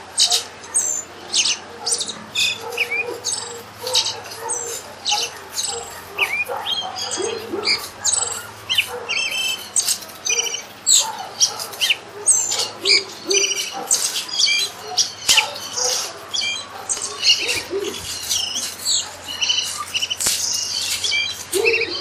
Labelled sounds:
Creamy-bellied Thrush (Turdus amaurochalinus)
- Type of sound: song
- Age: adult
- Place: Reserva do Setor Sítio de Recreio Caraíbas-Goiânia, Goiás, Brazil
- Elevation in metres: 750
- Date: 2021-08-05 17:13